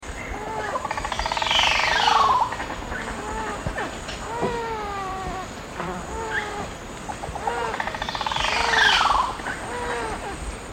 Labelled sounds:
Crested Oropendola (Psarocolius decumanus)
- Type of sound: begging call, song, juvenile begging calls. song
- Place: San José de Uchupiamonas, La Paz, Bolivia
- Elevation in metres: 500
- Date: 1998-09-25 16:56